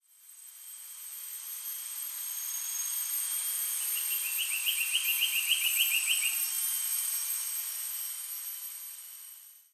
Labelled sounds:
Large Woodshrike (Tephrodornis virgatus)
- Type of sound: song
- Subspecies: fretensis
- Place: Panti Bird Sanctuary, Johor, Malaysia
- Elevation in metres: 10
- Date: 2022-05-15 09:30